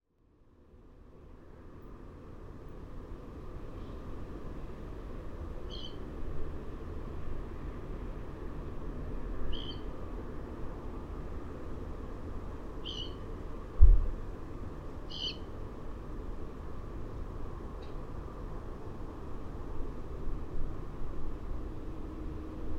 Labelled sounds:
Sandwich Tern (Thalasseus sandvicensis)
- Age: juvenile
- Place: Norwich, Norfolk, England, United Kingdom
- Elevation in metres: 10
- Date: 2020-09-16 22:38